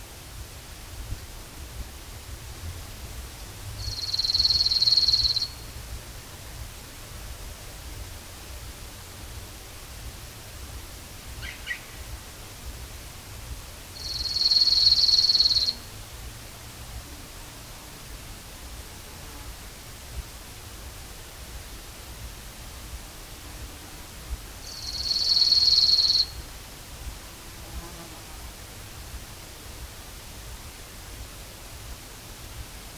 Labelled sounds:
Cirl Bunting (Emberiza cirlus)
- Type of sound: song